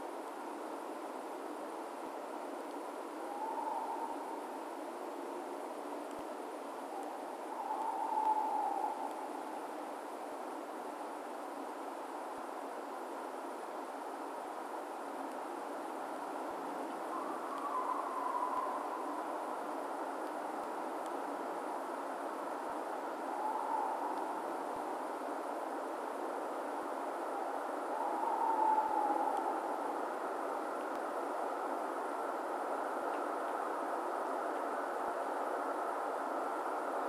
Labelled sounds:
Tawny Owl (Strix aluco)
- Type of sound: call, song
- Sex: female, male
- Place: Siebentischwald, Augsburg, Bavarian Swabia, Bavaria, Germany
- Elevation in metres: 500
- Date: 2014-09-04 21:00
- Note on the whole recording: in mixed forest - sound was trapped >> call female --- call, song male This is "PART 3" of 3 from this bird-ID .. ( "PART 1" is XC195254 and "PART 2" is XC 195255 )